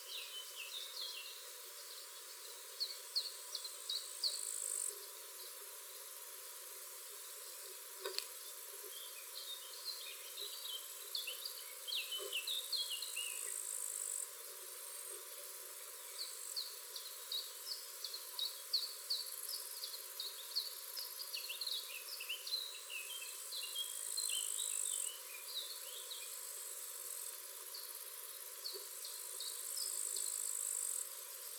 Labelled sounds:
Common Chiffchaff (Phylloscopus collybita)
- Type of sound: song